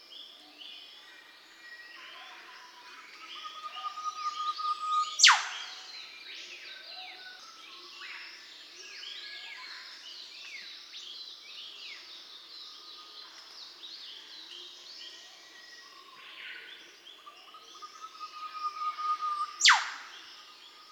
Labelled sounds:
Eastern Whipbird (Psophodes olivaceus)
- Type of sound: song